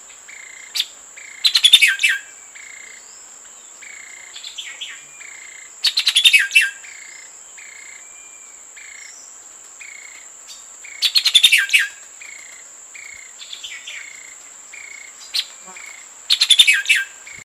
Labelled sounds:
Velvet-fronted Grackle (Lampropsar tanagrinus)
- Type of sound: song